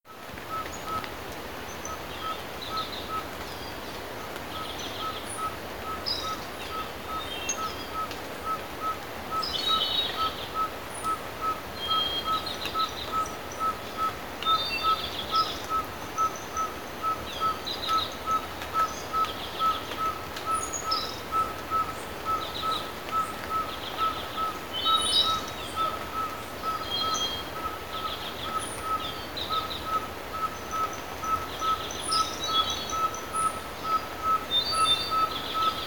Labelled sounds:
Cloud-forest Pygmy Owl (Glaucidium nubicola)
- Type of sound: song
- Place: Reserva Natural río Ñambí, Vereda el Barro, Altaquer, Barbacoas, Nariño., Colombia
- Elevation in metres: 1400
- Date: 2020-02-20 09:50